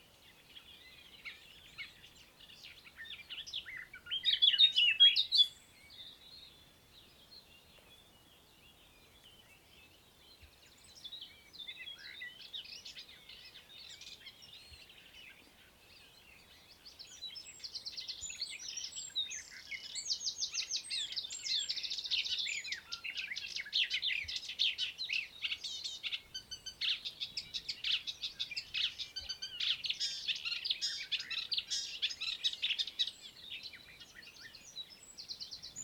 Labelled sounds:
Marsh Warbler (Acrocephalus palustris)
- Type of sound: song